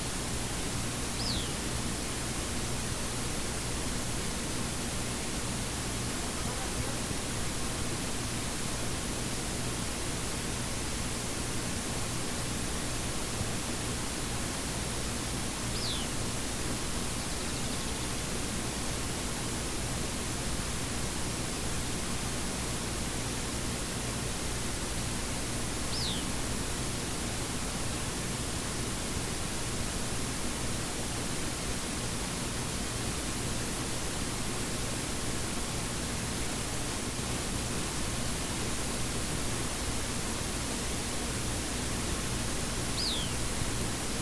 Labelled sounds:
Caribbean Elaenia (Elaenia martinica)